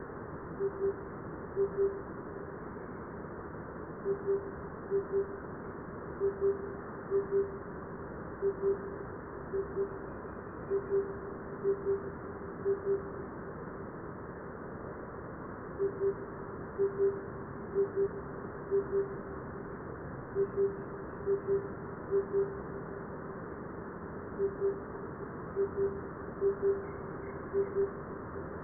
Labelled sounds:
Oriental Cuckoo (Cuculus optatus)
- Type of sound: song
- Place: Rechka Mishiha village at Baikal Ringing Station, Tankhoy, Irkutsk, Russian Federation
- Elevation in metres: 461
- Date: 2018-05-31 04:18
- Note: Volume increase and extreme low pass using Audacity